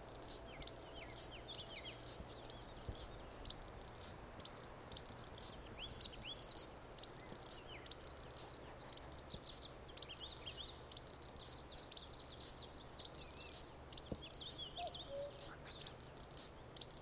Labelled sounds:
Spotted Bush Warbler (Locustella thoracica)
- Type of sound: song